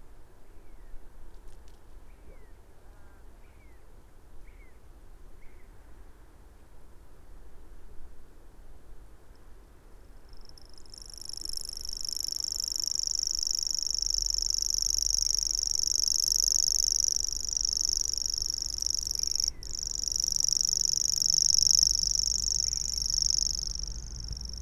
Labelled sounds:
Common Grasshopper Warbler (Locustella naevia)
- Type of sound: song